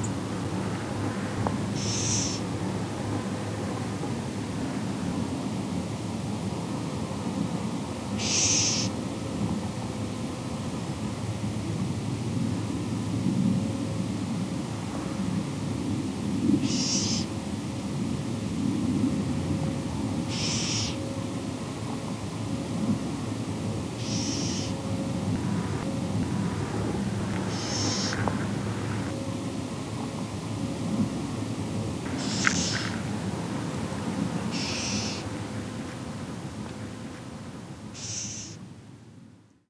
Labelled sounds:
Black-tailed Gnatcatcher (Polioptila melanura)
- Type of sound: call